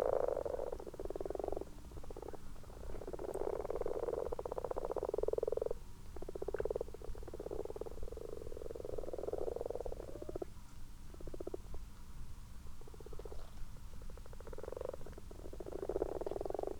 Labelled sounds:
Common Frog (Rana temporaria)
- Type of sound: advertisement call